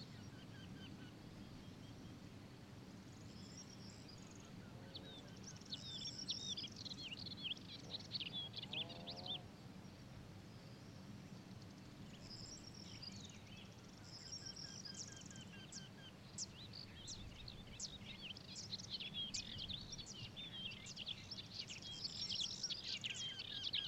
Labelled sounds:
Eurasian Wryneck (Jynx torquilla)
- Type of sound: song